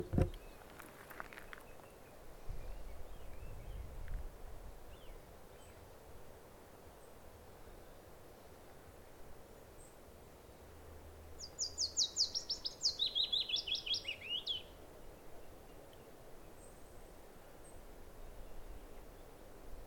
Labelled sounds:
Willow Warbler (Phylloscopus trochilus)
- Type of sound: song
- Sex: male
- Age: adult
- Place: Rum Ferry Terminal, Highland Council, Scotland, United Kingdom
- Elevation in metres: 10
- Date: 2021-04-25 13:02